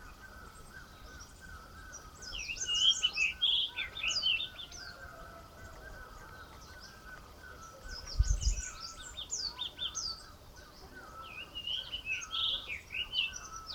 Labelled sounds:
Blue-capped Rock Thrush (Monticola cinclorhyncha)
- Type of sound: song